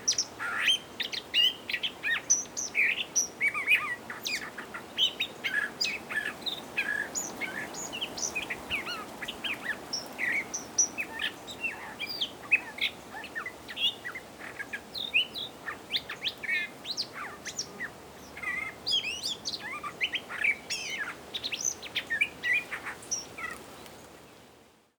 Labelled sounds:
Long-billed Thrasher (Toxostoma longirostre)
- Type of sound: song